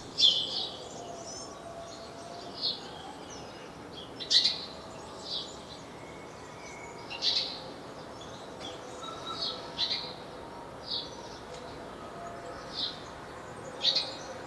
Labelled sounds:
House Sparrow (Passer domesticus)
- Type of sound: call